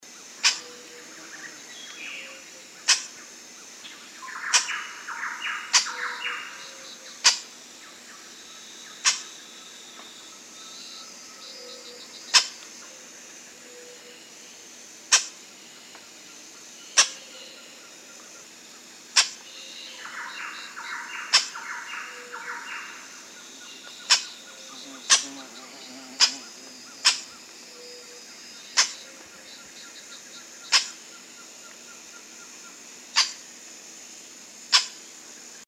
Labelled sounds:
Peruvian Recurvebill (Syndactyla ucayalae)
- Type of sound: call
- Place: Parque Estadual Chandless, Santa Rosa do Purus, Acre, Brazil
- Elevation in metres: 220
- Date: 2008-08-06 9:41
- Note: DCB 628-1a